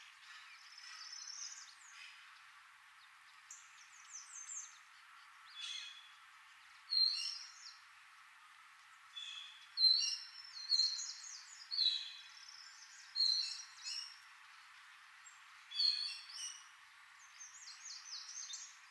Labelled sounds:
Blue Jay (Cyanocitta cristata)
- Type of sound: call